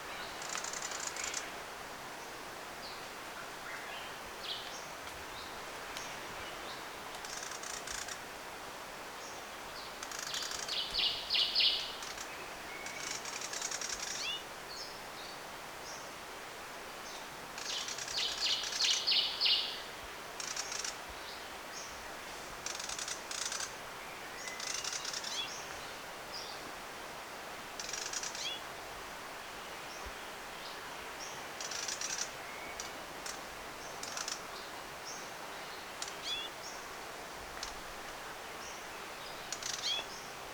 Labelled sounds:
Rubeho Akalat (Sheppardia aurantiithorax)
- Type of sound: call
- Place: Uzunguni camp, Mafwemiro forest southern end, Mpwapwa, Dodoma Region, Tanzania
- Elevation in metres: 1913
- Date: 2019-06-20 06:34